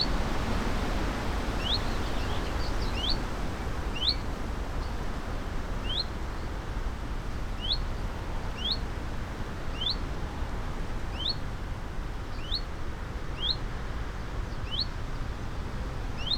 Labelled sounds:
Common Chiffchaff (Phylloscopus collybita)